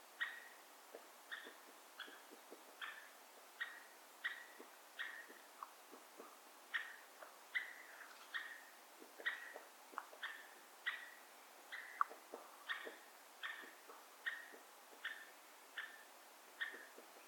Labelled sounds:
White-backed Woodpecker (Dendrocopos leucotos)